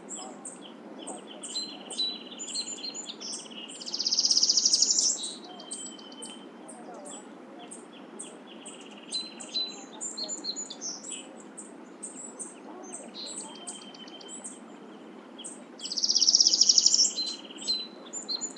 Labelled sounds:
Northern Parula (Setophaga americana)
- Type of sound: song